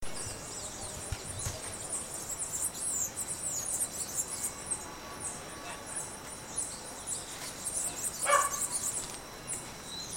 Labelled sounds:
Bananaquit (Coereba flaveola)
- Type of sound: song
- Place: Cerro El Volador, Medellin, Antioquia, Colombia
- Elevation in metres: 1600
- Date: 2014-11-09 16:10
- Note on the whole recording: Two individuals foraging in the trees, maybe there were 3 or 4 but only 2 were seen. In the same spot there were individuals of Scrub Tanager and Palm Tanager